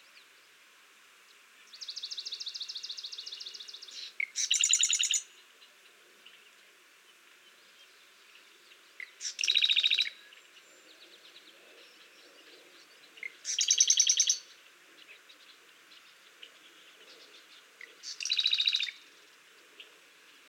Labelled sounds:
Marsh Wren (Cistothorus palustris)
- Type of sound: song